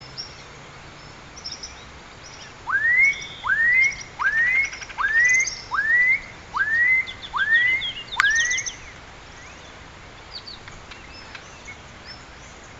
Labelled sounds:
Black-capped Donacobius (Donacobius atricapilla)
- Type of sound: song
- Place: Bachaquero, Venezuela
- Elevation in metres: 0
- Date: 2011-03-14 08:00